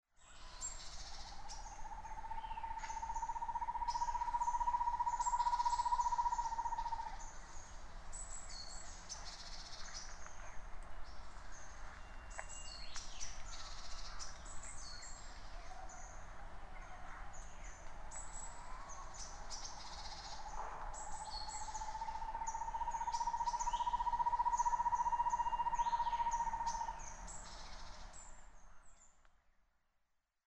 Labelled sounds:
Asian Barred Owlet (Glaucidium cuculoides)
- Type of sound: song
- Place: Hangzhou Botanical Garden, Zhejiang, China
- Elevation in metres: 20
- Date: 2019-06-02 10:15